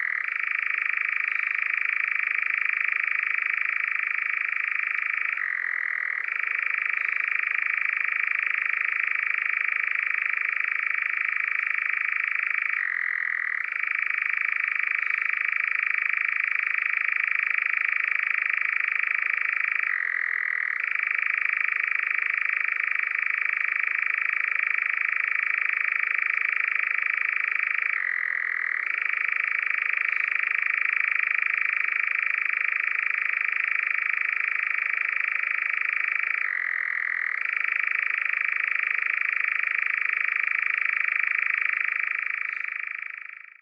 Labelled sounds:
European Nightjar (Caprimulgus europaeus)
- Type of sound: song